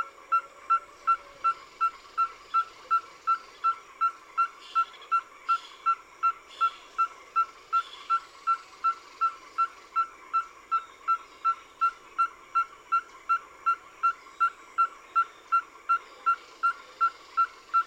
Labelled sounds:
Ferruginous Pygmy Owl (Glaucidium brasilianum)
- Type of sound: song